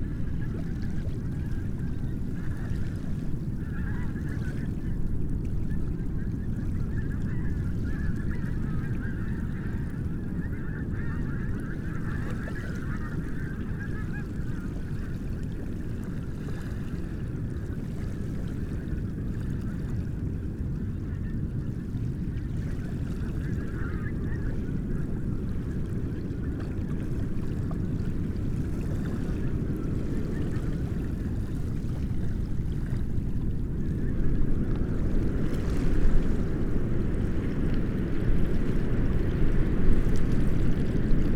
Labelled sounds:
Pink-footed Goose (Anser brachyrhynchus)